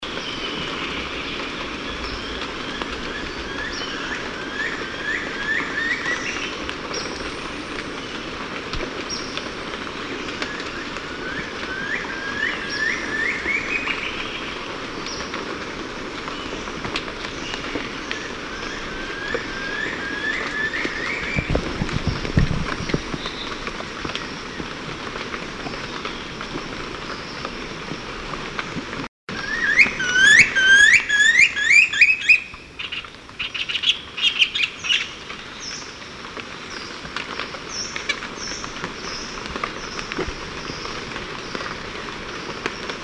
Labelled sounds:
Northern Barred Woodcreeper (Dendrocolaptes sanctithomae)
- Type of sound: song
- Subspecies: colombianus
- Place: Pichincha: Río Guaycuyacu, Ecuador
- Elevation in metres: 775
- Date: 1991-08-25 06:25